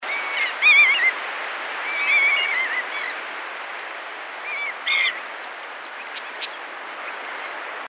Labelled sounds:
Willet (Tringa semipalmata)
- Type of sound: flight call
- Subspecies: inornata
- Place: Broussard Beach, Cameron, Louisiana, United States
- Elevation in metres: 0
- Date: 2015-04-20 19:00